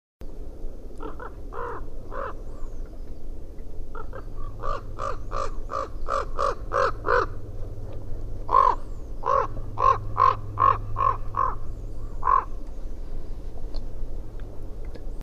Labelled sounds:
Northern Raven (Corvus corax)
- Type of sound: call
- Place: Jendem, Fræna, Møre og Romsdal, Norway
- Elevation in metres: 40
- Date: 2010-01-30